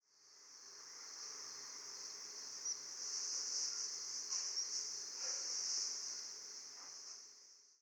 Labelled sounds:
Eurasian Coot (Fulica atra)
- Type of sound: nocturnal flight call
- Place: El Baix Camp (near Riudecols), Tarragona, Catalunya, Spain
- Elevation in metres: 320
- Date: 2020-04-17 04:00